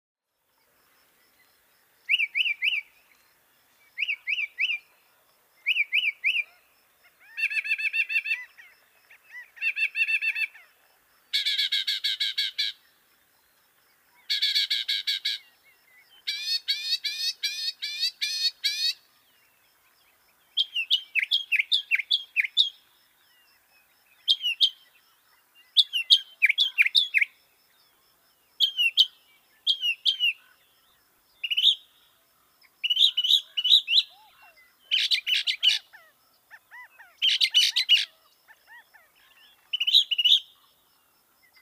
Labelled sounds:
Northern Mockingbird (Mimus polyglottos)
- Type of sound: song
- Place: Proctor Valley Rd, San Diego County, California, United States
- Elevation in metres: 170
- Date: 2020-03-04 08:49